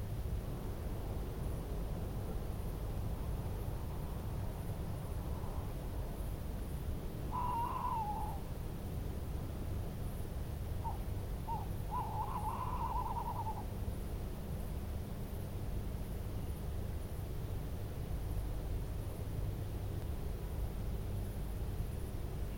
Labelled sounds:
Tawny Owl (Strix aluco)
- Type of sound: song